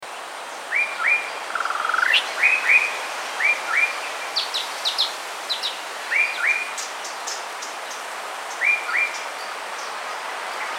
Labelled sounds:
Fülleborn's Boubou (Laniarius fuelleborni)
- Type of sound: call
- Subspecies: fuelleborni
- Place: Malawi, Nyika NP, Acacia stand, Northern Region
- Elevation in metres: 1900
- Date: 2015-11-30 09:19
- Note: Probably same bird as XC311923